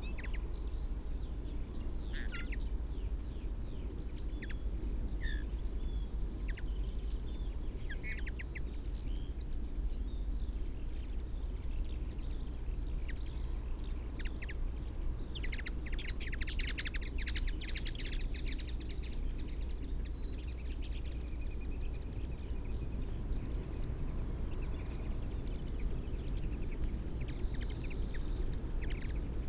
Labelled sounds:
Common Linnet (Linaria cannabina)